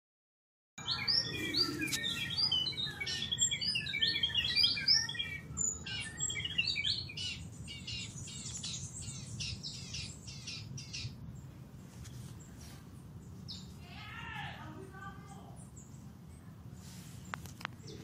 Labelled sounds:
Rufous Wren (Cinnycerthia unirufa)
- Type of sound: duet, song
- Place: Monserrate (near Bogotá), Bogotá, Colombia
- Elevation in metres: 1400
- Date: 2019-05-04 15:30